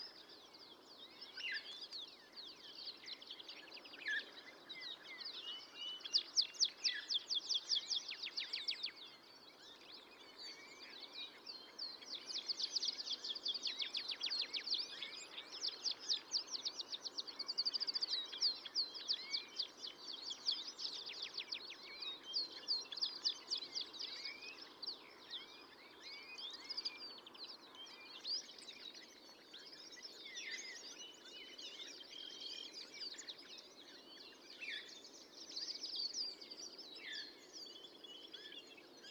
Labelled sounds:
Atlantic Canary (Serinus canaria)
- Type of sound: song